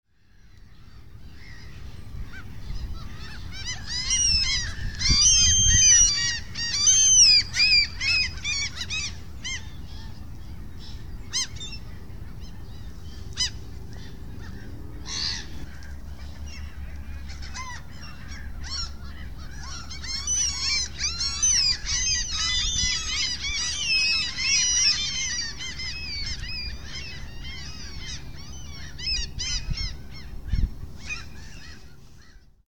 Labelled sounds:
Common Gull (Larus canus)
- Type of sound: call, song
- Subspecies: canus
- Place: Mustikkamaa, Helsinki, Uusimaa, Finland
- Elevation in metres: 10
- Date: 2014-04-20 11:03